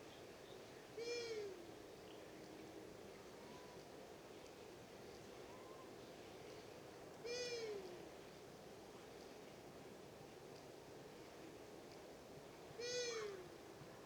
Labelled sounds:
Long-eared Owl (Asio otus)